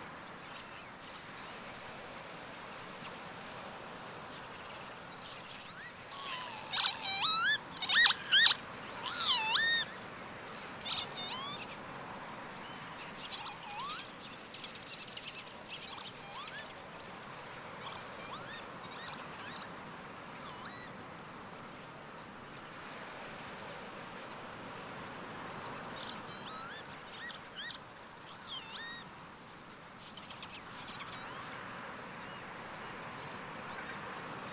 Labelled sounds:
Northern Lapwing (Vanellus vanellus)
- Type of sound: nocturnal flight call